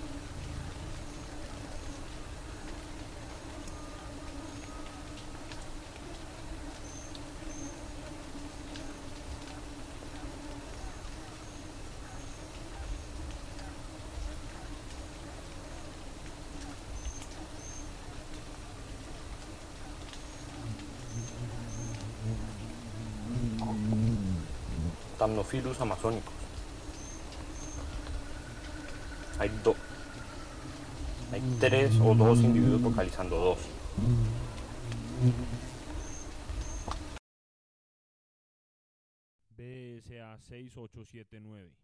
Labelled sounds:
Amazonian Antshrike (Thamnophilus amazonicus)